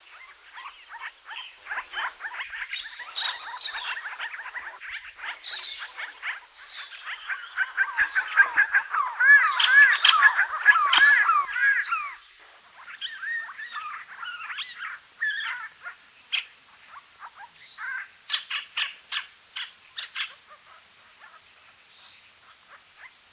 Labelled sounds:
Grey-crowned Babbler (Pomatostomus temporalis)
- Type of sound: call, song
- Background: Galah (Eolophus roseicapilla)
- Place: Nangar National Park, New South Wales, Australia
- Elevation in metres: 460
- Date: 2017-04-15 09:00
- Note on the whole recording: A family group building a nighttime roost-nest in woodland